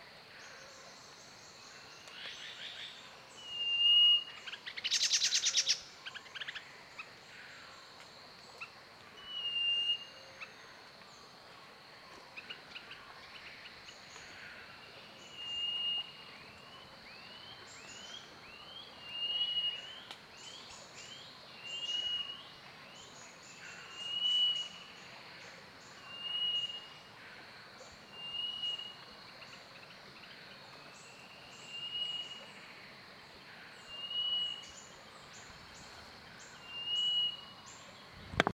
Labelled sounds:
Tawny-crowned Greenlet (Tunchiornis ochraceiceps)